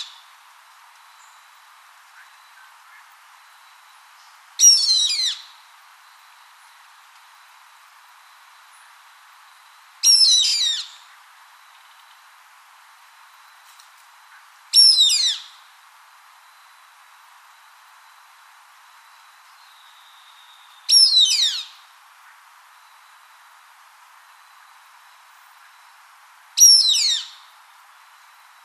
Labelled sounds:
White-rumped Hawk (Parabuteo leucorrhous)
- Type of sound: call